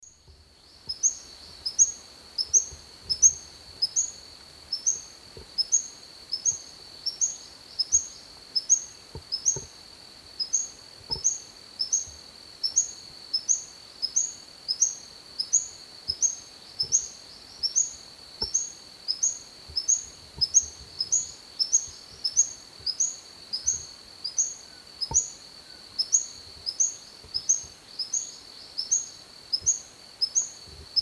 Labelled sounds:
Plain Flowerpecker (Dicaeum minullum)
- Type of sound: call, song
- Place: Cuc Phuong National Park, Nho Quan District, Ninh Binh province, Vietnam
- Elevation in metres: 300
- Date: 2013-02-24 00:00